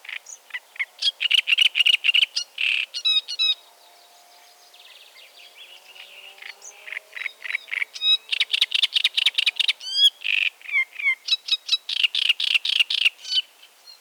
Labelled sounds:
Great Reed Warbler (Acrocephalus arundinaceus)
- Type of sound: song